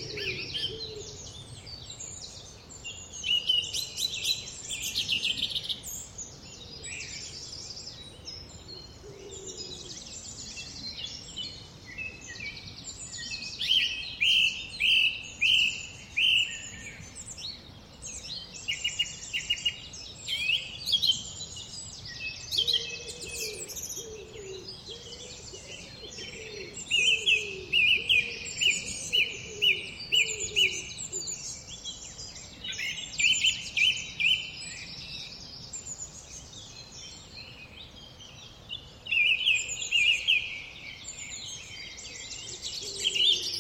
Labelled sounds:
Song Thrush (Turdus philomelos)
- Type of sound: song